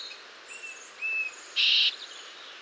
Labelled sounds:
Corsican Nuthatch (Sitta whiteheadi)
- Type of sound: alarm call, call
- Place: Arrondissement de Corte (near Asco), Haute-Corse, Corse, France
- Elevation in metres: 1200
- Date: 2021-06-25 12:00